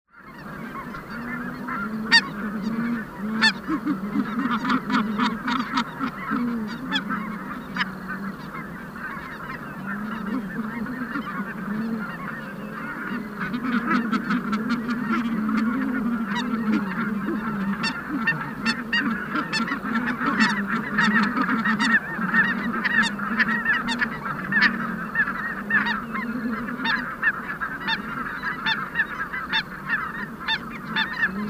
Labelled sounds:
Ross's Goose (Anser rossii)
- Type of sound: call
- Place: Vendel Road, Salton Sea NWR, Brawley, Imperial County, California, United States
- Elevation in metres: -70
- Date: 2018-01-30 15:45
- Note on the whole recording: a close flock in a field that is mostly Ross' Geese with some Snow Geese, most or probably all the calling is Ross' Goose